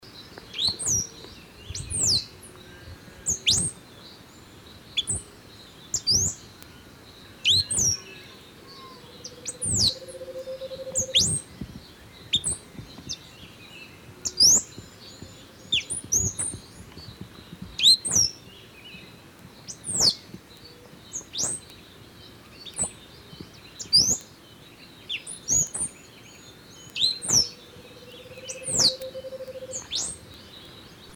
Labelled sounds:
Grey-browed Brushfinch (Arremon assimilis)
- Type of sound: song
- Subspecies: nigrifrons
- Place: Loja: Celica mts: Celica-Alamor road, Ecuador
- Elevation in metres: 1850
- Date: 1991-02-08 06:45